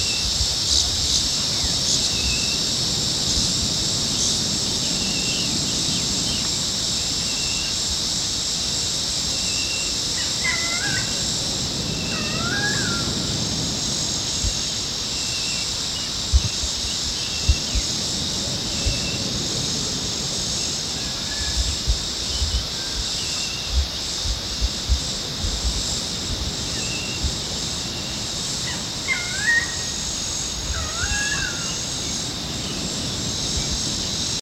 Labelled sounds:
Melanesian Megapode (Megapodius eremita)
- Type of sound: song